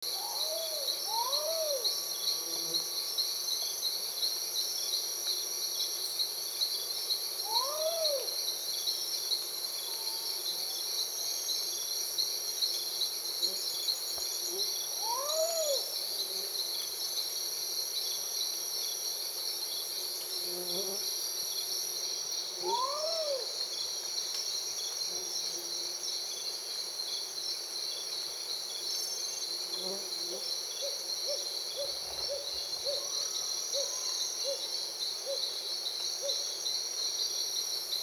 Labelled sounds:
Long-tailed Potoo (Nyctibius aethereus)
- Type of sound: call, song
- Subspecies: longicaudatus
- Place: Dom Eliseu, Pará, Brazil
- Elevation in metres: 260
- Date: 2019-01-24 06:30
- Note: FCF 2552